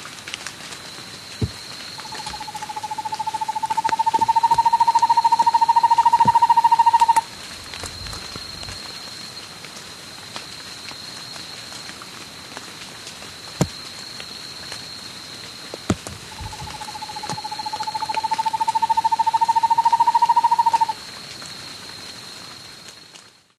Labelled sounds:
Buff-fronted Owl (Aegolius harrisii)
- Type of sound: song